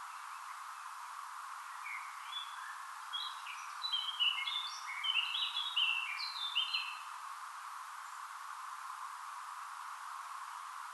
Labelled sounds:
Eurasian Blackcap (Sylvia atricapilla)
- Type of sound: song